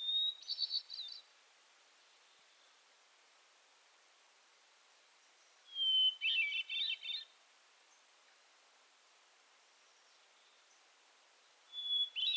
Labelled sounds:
Hermit Thrush (Catharus guttatus)
- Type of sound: song